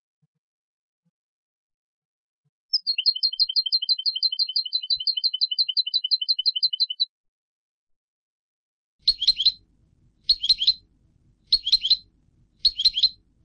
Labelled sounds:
European Goldfinch (Carduelis carduelis)
- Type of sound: song